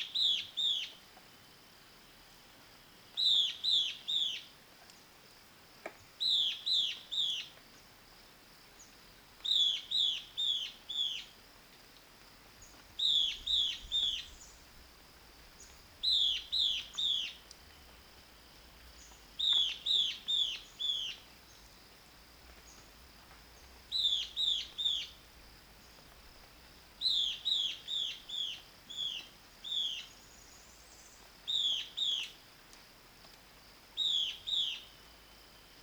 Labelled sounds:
Euler's Flycatcher (Lathrotriccus euleri)
- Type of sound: song